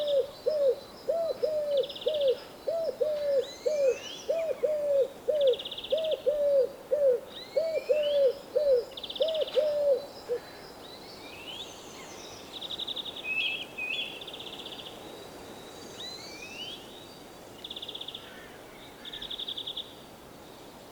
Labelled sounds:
Eurasian Collared Dove (Streptopelia decaocto)
- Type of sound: song